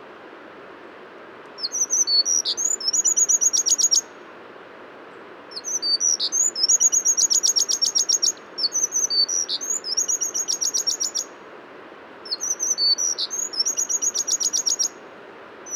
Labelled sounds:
Plumbeous Water Redstart (Phoenicurus fuliginosus)
- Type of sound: song